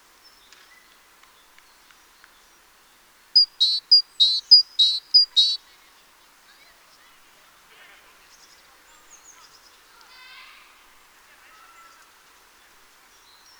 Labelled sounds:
Great Tit (Parus major)
- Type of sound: song